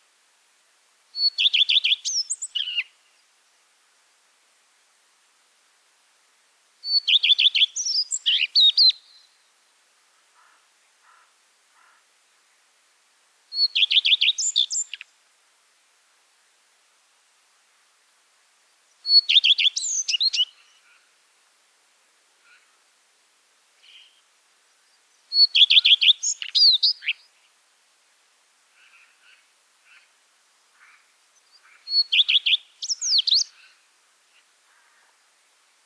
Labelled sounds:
Common Redstart (Phoenicurus phoenicurus)
- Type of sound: song